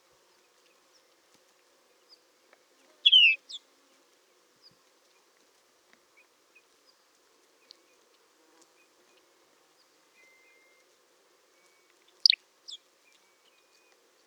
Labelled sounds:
Lapland Longspur (Calcarius lapponicus)